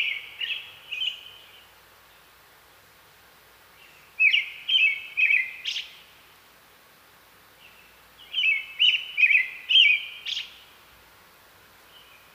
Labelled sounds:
American Robin (Turdus migratorius)
- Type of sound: dawn song